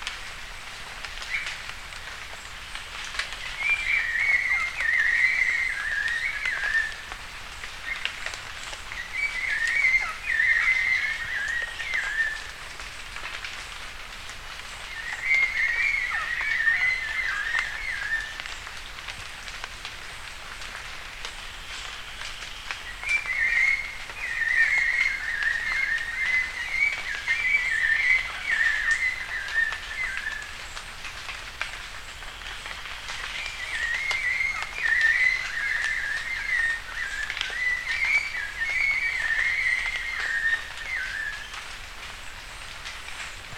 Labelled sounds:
Blue-bellied Parrot (Triclaria malachitacea)
- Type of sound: call